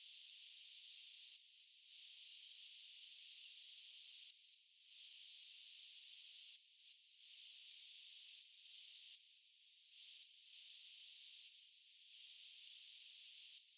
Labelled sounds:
European Robin (Erithacus rubecula)
- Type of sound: call